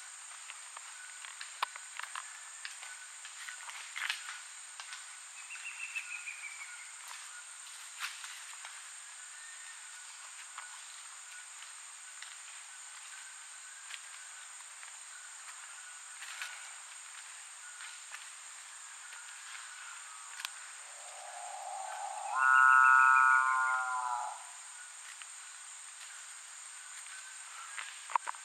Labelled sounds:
Capuchinbird (Perissocephalus tricolor)
- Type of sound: call